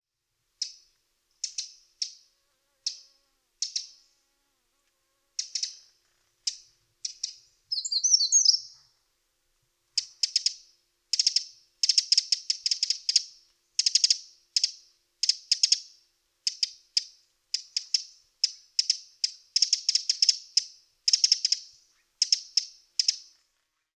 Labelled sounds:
Eurasian Wren (Troglodytes troglodytes)
- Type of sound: call
- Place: Stensjön, Bjuråker, Hälsingland, Sweden
- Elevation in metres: 340
- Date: 2022-07-18 07:20
- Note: SNR: 58 dB(ISO/ITU) Recorded: General observations: Old-growth northern coniferous forest/taiga (Stensjön Nature Reserve). Scots pine, Norway spruces, birches, willow and rowan trees grow on a stony and blocky hillside. Eurasian Wren calling from a thicket of spruces. Cloudy. Temperature: 10°C/50°F. No wind. Sound classification and rendering: Cramp, S. (ed.) (1988) The Birds of the Western Palearctic, Volume 5: Tyrant Flycatchers to Thrushes. Oxford University Press, Oxford. Other distinguishable species: